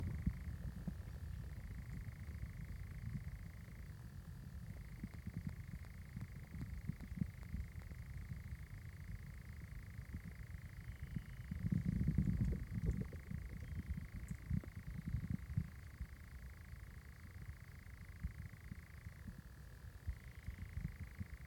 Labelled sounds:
European Nightjar (Caprimulgus europaeus)
- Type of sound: song
- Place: El Balcó VNG, Catalunya, Spain
- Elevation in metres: 300
- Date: 2020-05-22 21:47